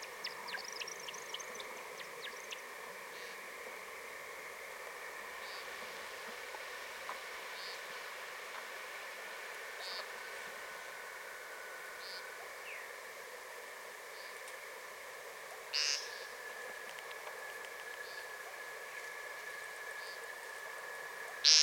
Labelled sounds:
American Woodcock (Scolopax minor)